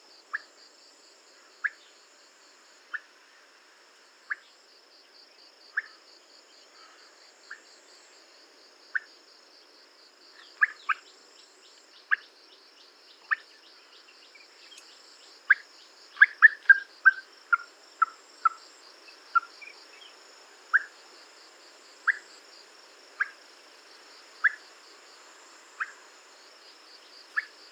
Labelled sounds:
White-breasted Waterhen (Amaurornis phoenicurus)
- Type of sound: alarm call
- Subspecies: phoenicurus
- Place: Mai Po NR, Hong Kong, China
- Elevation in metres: 0
- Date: 2020-10-21 06:30
- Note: Mangrove. Normalised, 8dB NR, 12dB HP 800Hz